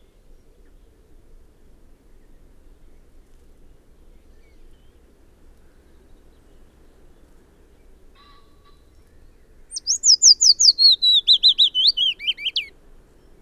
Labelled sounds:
Willow Warbler (Phylloscopus trochilus)
- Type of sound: song